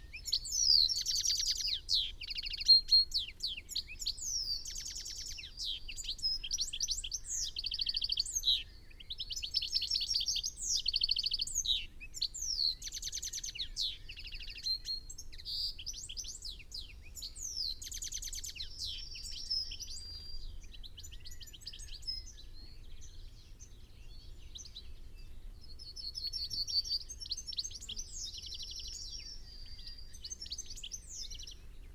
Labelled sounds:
European Goldfinch (Carduelis carduelis)